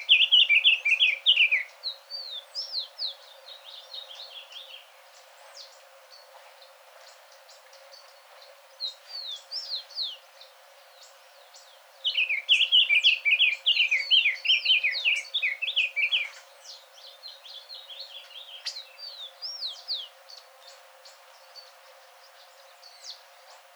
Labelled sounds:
Diademed Tanager (Stephanophorus diadematus)
- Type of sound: song